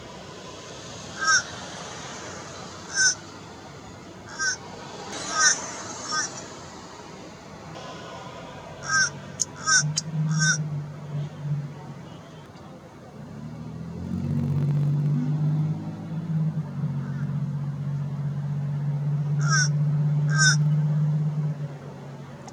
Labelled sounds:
Fish Crow (Corvus ossifragus)
- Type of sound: call
- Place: Chapel Hill Plaza, Cuyahoga Falls, Summit County, Ohio, United States
- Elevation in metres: 320
- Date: 2017-11-21 13:00